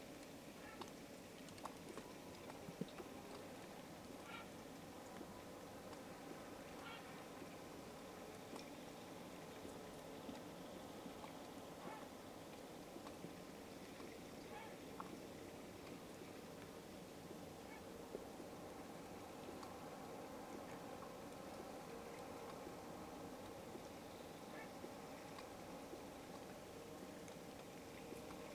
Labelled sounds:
Grey Heron (Ardea cinerea)
- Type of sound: nocturnal flight call